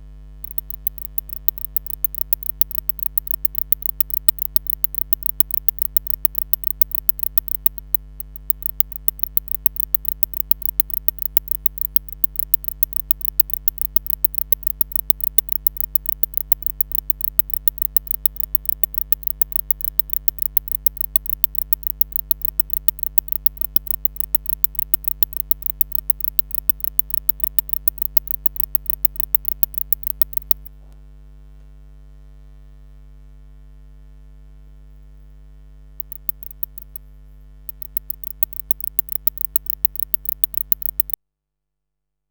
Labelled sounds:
Hvar Saw Bush-cricket (Barbitistes kaltenbachi)
- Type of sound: calling song